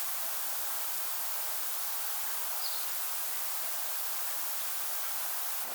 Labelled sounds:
Ortolan Bunting (Emberiza hortulana)
- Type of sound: flight call, nocturnal flight call
- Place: Ida Gerhard, Netherlands
- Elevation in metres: 10
- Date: 2020-09-01 00:00